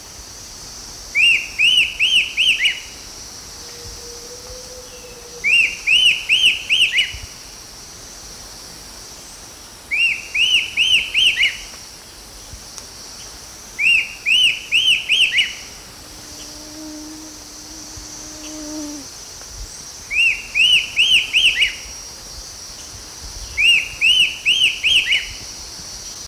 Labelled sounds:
Rufous-tailed Attila (Attila phoenicurus)
- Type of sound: song